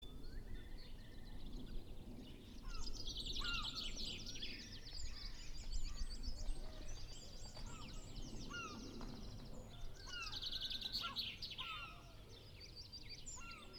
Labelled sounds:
European Herring Gull (Larus argentatus)
- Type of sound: call, flight call
- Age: adult
- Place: Ryedale District, (near Helperthorpe), North Yorkshire, England, United Kingdom
- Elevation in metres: 80
- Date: 2020-03-22 06:52
- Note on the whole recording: Herring gull call ... Zoom H5 with DPA 4060s ... not filtered ... taken from extended recording